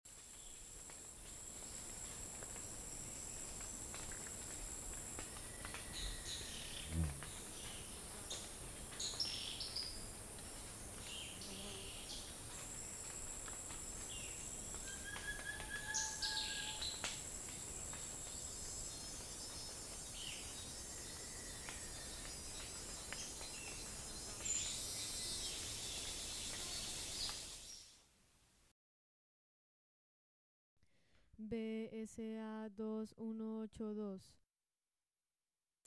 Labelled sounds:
Golden-headed Manakin (Ceratopipra erythrocephala)